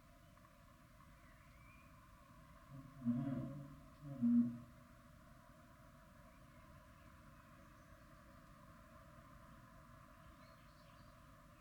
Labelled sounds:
Common Blackbird (Turdus merula)